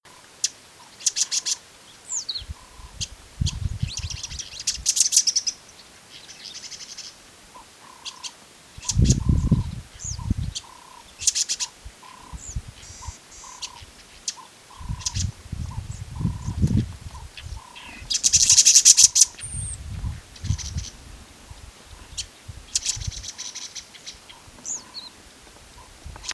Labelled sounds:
Karoo Scrub Robin (Cercotrichas coryphoeus)
- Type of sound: call, song
- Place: Grahamstown, Western District, Eastern Cape, South Africa
- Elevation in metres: 380
- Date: 2015-06-06 09:30
- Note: Typical calls given by a pair in defense of their territory